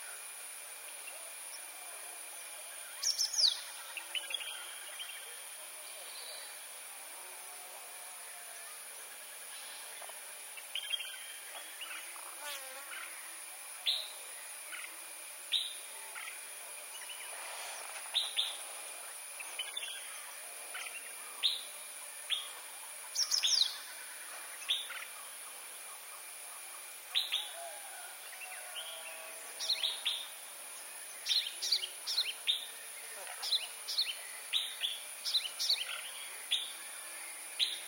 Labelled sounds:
Loten's Sunbird (Cinnyris lotenius)
- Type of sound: call
- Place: Ernakulam, Kerala, India
- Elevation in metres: 20
- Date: 2016-09-18 08:00
- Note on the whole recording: calling from a 30 ft high leafless tree; Redwhiskered bulbul nearby